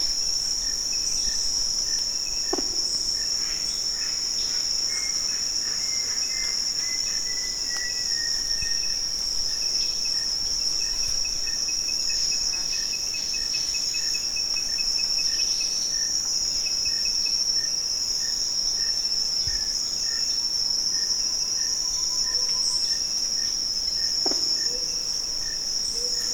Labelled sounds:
Green-breasted Pitta (Pitta reichenowi)
- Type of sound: call